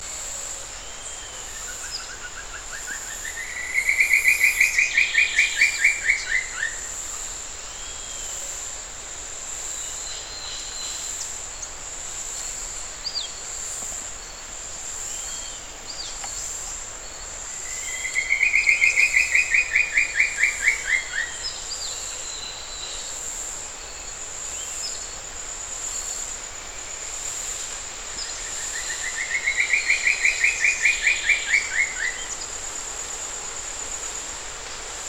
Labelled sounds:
Buff-throated Woodcreeper (Xiphorhynchus guttatus)
- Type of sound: song
- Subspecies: polystictus
- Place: Rio Grande area, Bolivar 100 -, Venezuela
- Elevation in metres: 400
- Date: 1994-02-13